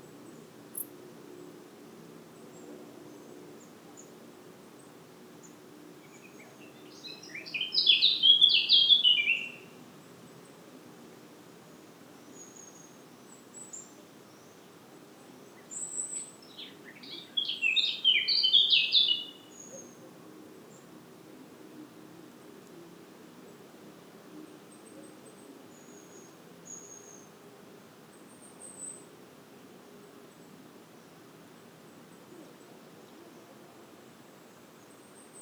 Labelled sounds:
Eurasian Blackcap (Sylvia atricapilla)
- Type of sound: song